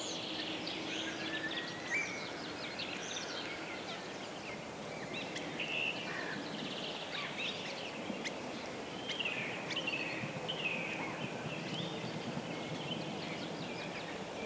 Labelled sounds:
Black Woodpecker (Dryocopus martius)
- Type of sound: drumming